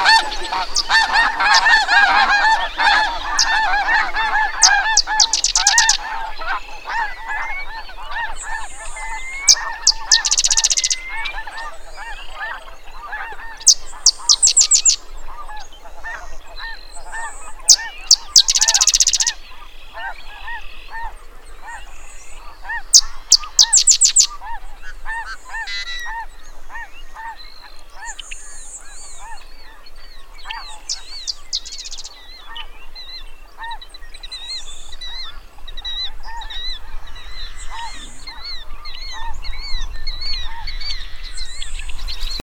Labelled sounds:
Snow Goose (Anser caerulescens)
- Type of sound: flight call